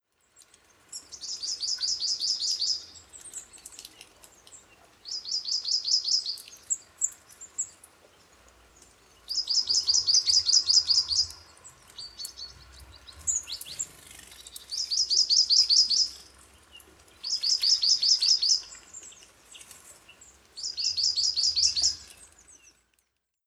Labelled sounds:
Coal Tit (Periparus ater)
- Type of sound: song
- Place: Bådahällan, Umeå Municipality, Västerbotten County, Sweden
- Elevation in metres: 0
- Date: 2023-01-02 12:00